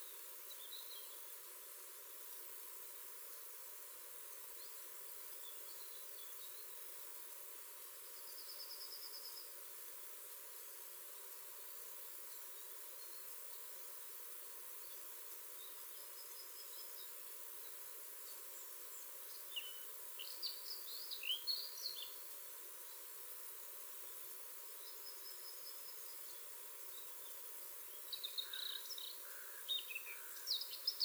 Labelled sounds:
Eurasian Blackcap (Sylvia atricapilla)
- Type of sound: song